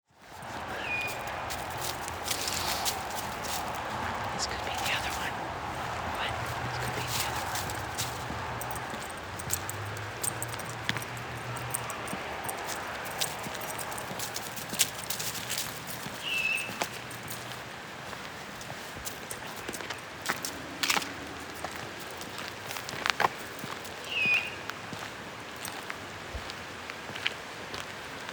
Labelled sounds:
Great Horned Owl (Bubo virginianus)
- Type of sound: begging call
- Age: juvenile
- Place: Old St Vrain Rd, Boulder Cty, CO, United States
- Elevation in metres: 1700
- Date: 2023-10-24 18:34
- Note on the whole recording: Second juvenile sitting in nearby tree making these begging calls toward the other juvenile sitting on the rock ledge